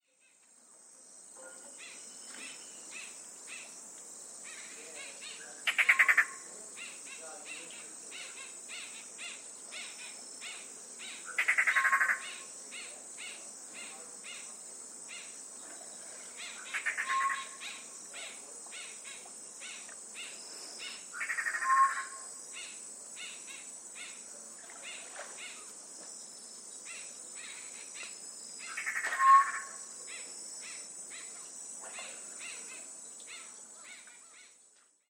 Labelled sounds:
Swamp Boubou (Laniarius bicolor)
- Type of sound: song
- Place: Sandibe, Okavango Delta, Botswana
- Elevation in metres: 950
- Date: 2018-09-12 15:30
- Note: No significant modification. Bird singing in mature tree canopy close to permanent water channel in the Delta